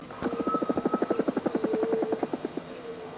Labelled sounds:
Chestnut-bellied Guan (Penelope ochrogaster)
- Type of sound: wing whirring
- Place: Pantanal, Pixaim area, Mato Grosso, Brazil
- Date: 2005-07-31 06:15
- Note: ID certainty 80%. Only latter part of the wing-whirring was recorded. (Archiv. tape 378 side B track 14 seq. A)